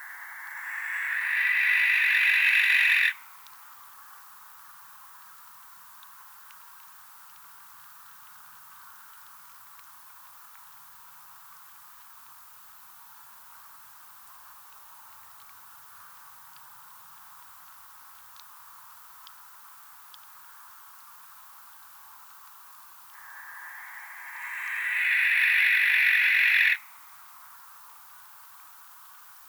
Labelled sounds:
Western Barn Owl (Tyto alba)
- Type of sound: call